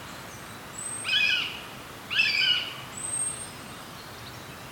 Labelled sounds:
Northern Goshawk (Accipiter gentilis)
- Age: juvenile
- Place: Berlin, Berlin, Germany
- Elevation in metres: 40
- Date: 2018-07-02 18:48
- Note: 17:25 Saw 1 juvenile perched in a spruce 10 metres from the nest. Photographed remains of several bird bones with characteristic bite marks. Collected several goshawk feathers in the area. 18:48 Adult male flew in, and deposited a rat in the nest. The juvenile called (this recording) and flew into the nest. The female adult perched on a nearby branch. 19:11 Female flew into the nest and sat next to the juvenile while it was eating the rat. The adult female did not not join in the meal. 19:33 Prey was entirely eaten by juvenile. Female called immediately after the juvenile had finished eating (XC423699). Observed from 65 metres distance. Recorded with a directional microphone. 100 Hz low-cut filter. Location of the nest obscured to protect the nest